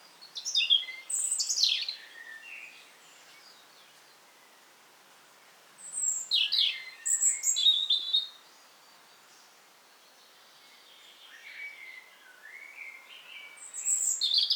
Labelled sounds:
European Robin (Erithacus rubecula)
- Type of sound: song
- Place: Catheux, Oise, Hauts-de-France, France
- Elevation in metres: 130
- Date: 2019-06-15 17:00
- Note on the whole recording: Bird singing from a tree in a chestnut copse along a former railway track. Windy day. Distance: <5m Equipment: Tascam DR-100MKIII + Sennheiser ME66/K6 + Rycote Super Softie Edits: -6dB high-pass filter at 1200Hz